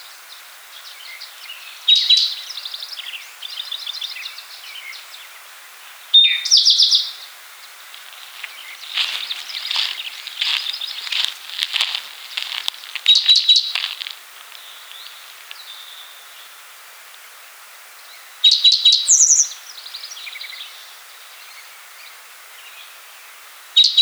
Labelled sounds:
Spotted Towhee (Pipilo maculatus)
- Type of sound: song